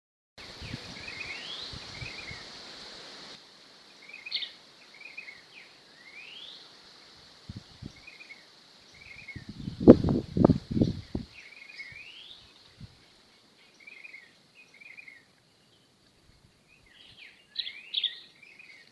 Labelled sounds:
White-bellied Wren (Uropsila leucogastra)
- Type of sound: call, song
- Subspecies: restricta
- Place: Leona Vicario, Benito Juárez, Quintana Roo, Mexico
- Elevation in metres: 20
- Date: 2015-04-19 11:30